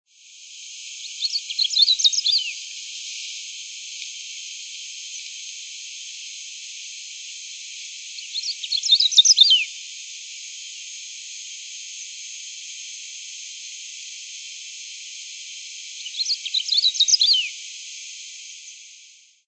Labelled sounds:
Black-throated Saltator (Saltatricula atricollis)
- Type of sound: song
- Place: Serra da Canastra, Minas Gerais, Brazil